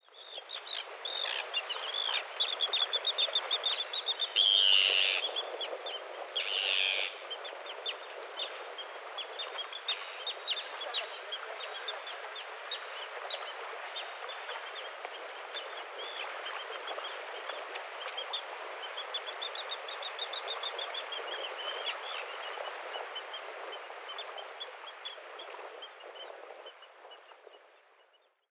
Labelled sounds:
Arctic Tern (Sterna paradisaea)
- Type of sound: flight call
- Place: Kobben, Hanko, Uusimaa, Finland
- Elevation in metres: 0
- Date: 2017-05-07 11:25